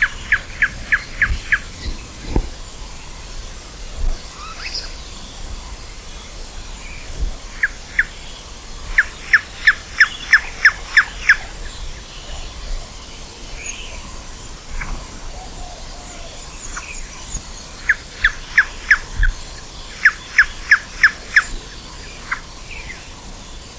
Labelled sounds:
Southern White-fringed Antwren (Formicivora grisea)
- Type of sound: call